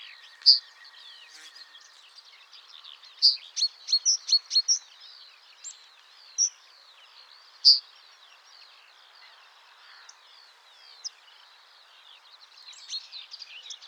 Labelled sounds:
Yellowhammer (Emberiza citrinella)